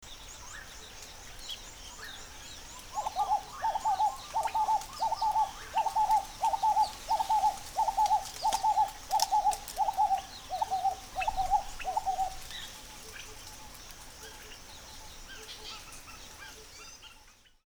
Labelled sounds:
Vinaceous Dove (Streptopelia vinacea)
- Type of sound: song
- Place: Niokolo-Koba National Park, Tambacounda, Tambacounda, Senegal
- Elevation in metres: 70
- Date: 2007-02-07 17:30